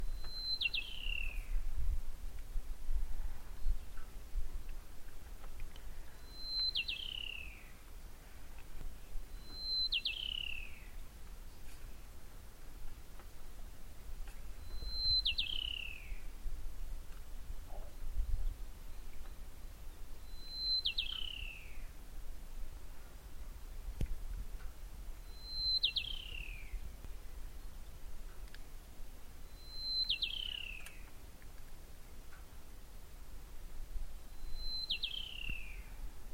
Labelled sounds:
African Rock Pipit (Anthus crenatus)
- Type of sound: song
- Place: Cradock, Stormberg District, Eastern Cape, South Africa
- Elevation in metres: 1300
- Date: 2016-10-20 11:30